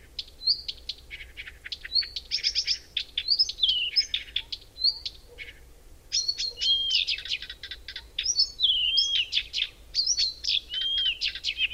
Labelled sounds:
Blyth's Reed Warbler (Acrocephalus dumetorum)